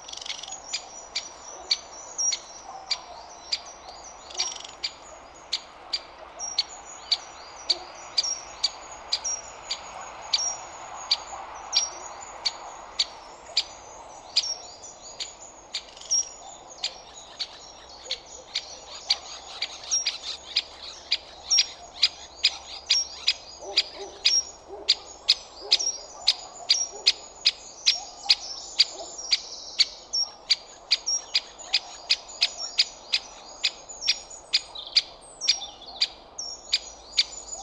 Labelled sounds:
Great Spotted Woodpecker (Dendrocopos major)